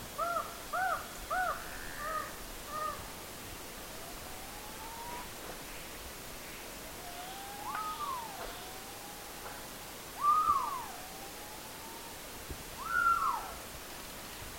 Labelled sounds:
Bar-tailed Trogon (Apaloderma vittatum)
- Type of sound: call
- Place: Dibililo camp, Mafwemiro forest, Mpwapwa, Dodoma Region, Tanzania
- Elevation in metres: 1972
- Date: 2019-06-06 17:55